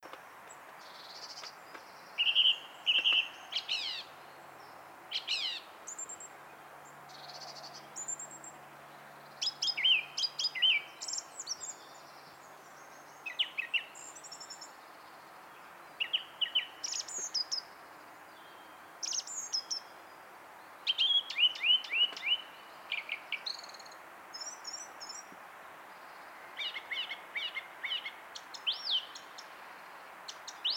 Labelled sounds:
Song Thrush (Turdus philomelos)
- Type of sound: song
- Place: IJsselstein, IJsselstein, Utrecht, Netherlands
- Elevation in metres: 0
- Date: 2020-02-08 07:45